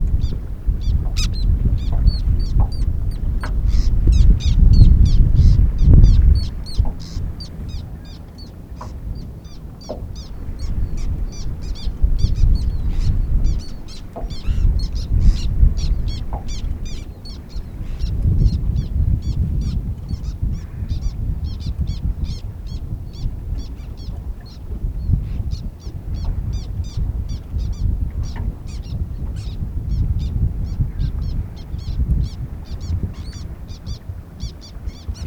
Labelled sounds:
Black Tern (Chlidonias niger)
- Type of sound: call
- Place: Duck Lake, Babb, Glacier County, Montana, United States
- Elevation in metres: 1500
- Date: 2016-07-29 18:20